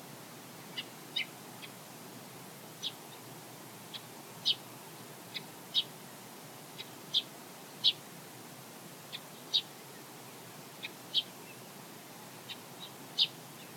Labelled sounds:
Eurasian Tree Sparrow (Passer montanus)